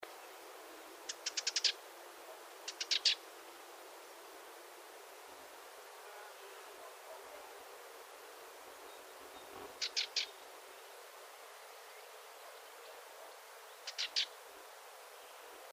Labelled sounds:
Sardinian Warbler (Curruca melanocephala)
- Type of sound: call
- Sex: male
- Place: lora del río, sevilla, andalucía, Spain
- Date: 2015-04-16
- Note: Sylvia melanocephala is a dominant specie in this side. Open mediterranean forest with quercus sp., Olea Europaea and Pinus Pinea with bush of cistus Sp., jenista sp., mirtus comunis, pistacia lentiscus, etc. La curruca cabecinegra es una especie dominante en la zona. El lugar es un viejo olivar avandonado que fue, además, arrasado por el fuego. Muchos de los árboles están volviendo a rebrotar desde la raíz o están dañados aunque vivos. El lugar está siendo colonizado por el bosque mediterráneo pues hay alguna quercínea y sobre todo algunos pinos grandes y vetoños de éstos. Igualmente hay mucho matorral de zarza, aulaga, lentisco, mirto, algún palmito también, torbisco, esparraguera, y sobre todo jara, que es una reconocida colonizadora de suelos incendiados